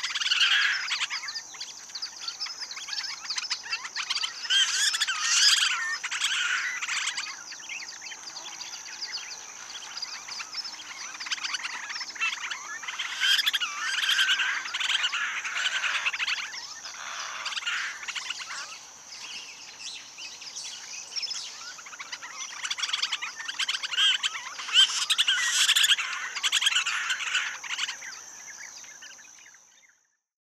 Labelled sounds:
Black Crake (Zapornia flavirostra)
- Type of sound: song